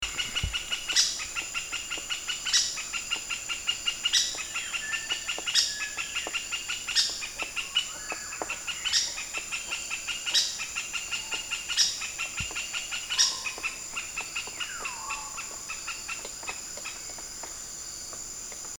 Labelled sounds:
Orange-backed Woodpecker (Reinwardtipicus validus)
- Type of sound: call
- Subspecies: xanthopygius
- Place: Pahang; Deerland, Malaysia
- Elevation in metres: 35
- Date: 2009-11-13 16:45